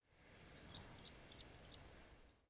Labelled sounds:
Meadow Pipit (Anthus pratensis)
- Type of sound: flight call
- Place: Trizac, Cantal, Auvergne-Rhône-Alpes, France
- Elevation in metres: 1300
- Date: 2017-10-17 13:00